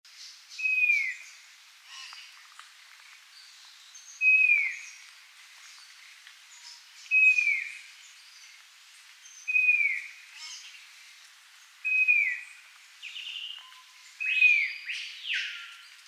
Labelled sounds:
Slaty-capped Shrike-Vireo (Vireolanius leucotis)
- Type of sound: song
- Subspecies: bolivianus
- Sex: male
- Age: adult
- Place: Sadiri Lodge, Bolivia
- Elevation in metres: 800
- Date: 2023-11-05 11:05